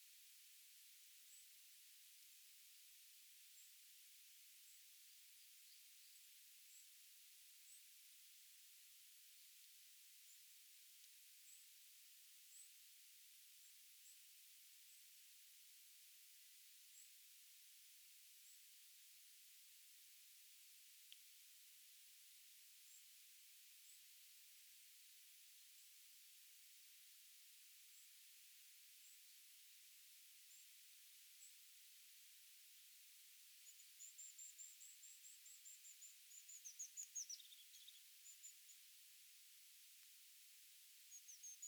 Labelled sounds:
European Crested Tit (Lophophanes cristatus)
- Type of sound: alarm call, call
- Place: Vénissieux, Rhône, Auvergne-Rhône-Alpes, France
- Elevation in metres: 190
- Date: 2019-01-08 13:30
- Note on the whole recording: A European crested tit calling while eating in a blue cedar 3-5 meter in front of me, goldcrest calling in the backgroung. The first calls are the standard contact call and the bird begin a serie of alarm call mixted with the classic trill of the species (danger not identified). Recording edited with soft noise reduction and high-pass filter at 2500Hz to cut the noisy road)